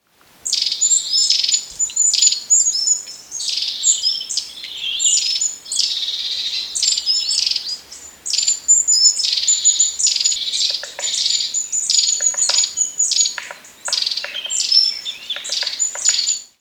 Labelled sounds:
Long-tailed Tit (Aegithalos caudatus)
- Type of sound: call
- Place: Serranía de Ronda (near Parauta), Málaga, Andalucía, Spain
- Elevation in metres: 1200
- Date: 2016-03-24 09:00